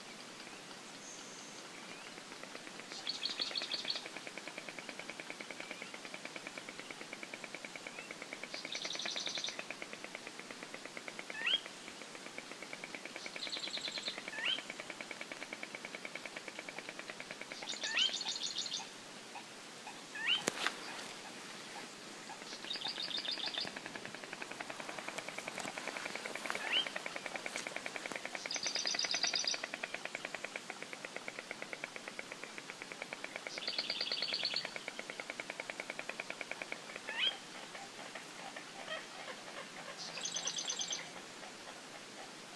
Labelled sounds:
Sora (Porzana carolina)
- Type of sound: gargle
- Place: Invermay No. 305 (near Invermay), Division No. 9, Saskatchewan, Canada
- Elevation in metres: 500
- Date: 2015-07-03
- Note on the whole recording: Sound becomes a bit louder around 1:04. Exact time of recording unknown. Recorded opportunistically with iPhone 5c while banding Rails overnight (evening of July 2 to morning of July 3) for Bird Studies Canada. More details to come. Modifications: Amplification 21.6